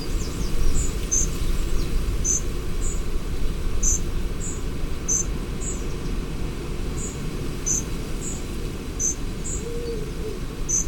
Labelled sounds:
Spotted Flycatcher (Muscicapa striata)